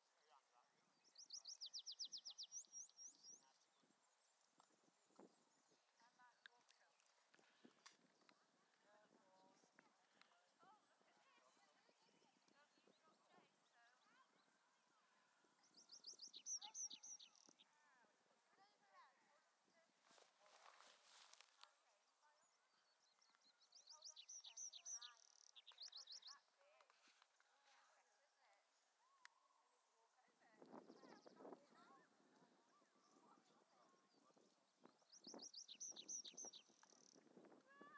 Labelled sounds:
Tree Pipit (Anthus trivialis)
- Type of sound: song
- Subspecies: trivialis
- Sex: male
- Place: Beacon Fell, Lancashire, England, United Kingdom
- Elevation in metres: 260
- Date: 2013-05-26 12:00